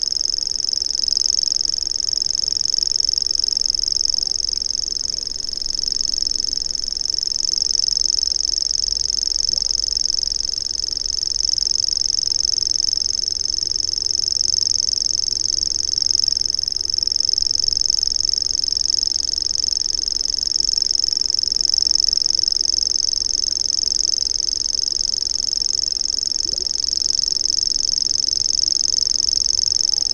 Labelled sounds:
Common Grasshopper Warbler (Locustella naevia)
- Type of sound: song